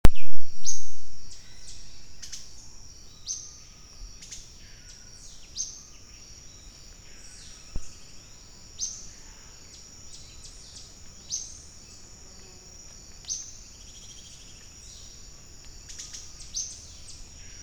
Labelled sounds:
Plain Xenops (Xenops minutus)
- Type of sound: call
- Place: CICRA, PE, Peru
- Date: 2007-12-08 06:29
- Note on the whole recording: track T1654. Habitat: Terra firme. Weather: Warm, overcast, windy. Perch height: 12m. Distance to observer: 5m. Id-ed by: Voice. Sex of main vocalizer: ?. Number vocalizing: 1